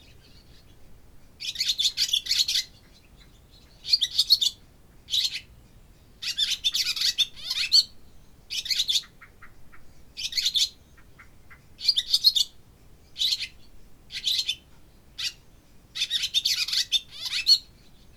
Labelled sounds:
Barn Swallow (Hirundo rustica)
- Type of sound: call